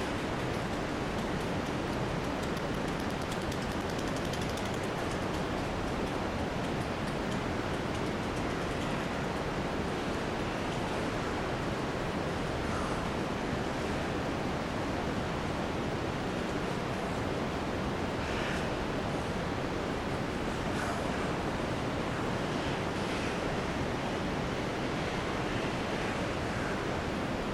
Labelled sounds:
Oilbird (Steatornis caripensis)